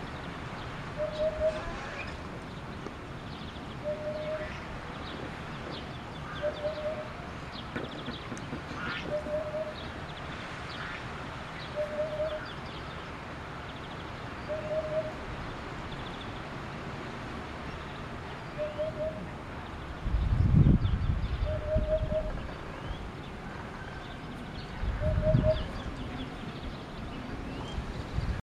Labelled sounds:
Eurasian Hoopoe (Upupa epops)
- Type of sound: song